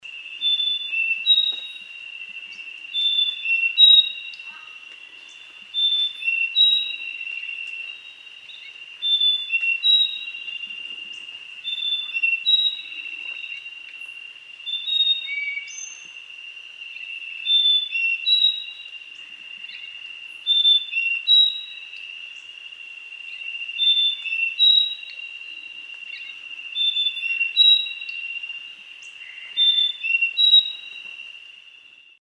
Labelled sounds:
Slaty-backed Nightingale-Thrush (Catharus fuscater)
- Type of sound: song
- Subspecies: sanctaemartae
- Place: RNA El Dorado, Sierra de Santa Marta, Magdalena, Colombia
- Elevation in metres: 1960
- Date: 2012-04-14 14:30